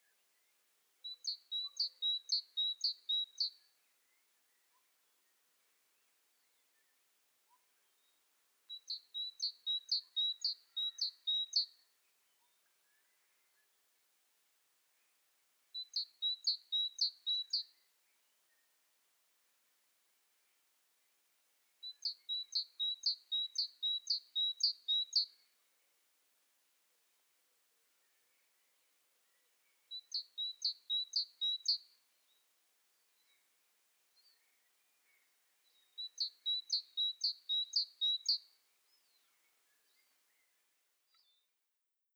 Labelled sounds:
Great Tit (Parus major)
- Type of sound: song